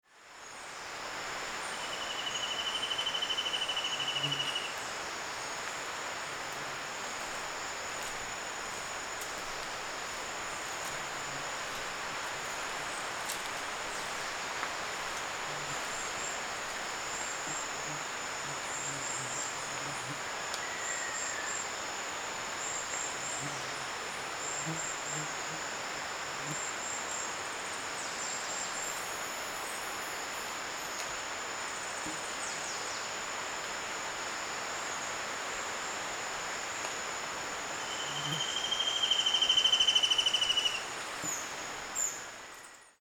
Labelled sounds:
Spot-winged Antbird (Myrmelastes leucostigma)
- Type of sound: song
- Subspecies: subplumbeus
- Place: Roura, Cacao, French Guiana
- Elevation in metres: 50
- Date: 2010-07-08